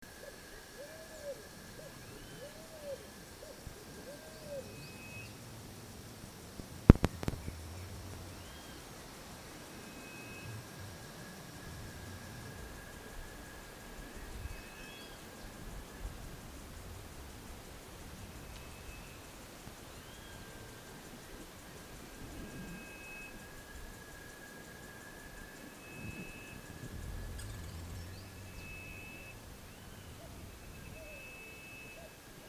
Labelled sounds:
Pale-vented Pigeon (Patagioenas cayennensis)
- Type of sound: song
- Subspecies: sylvestris
- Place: Capanema, Parana, Brazil
- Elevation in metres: 280
- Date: 2013-12-17 10:30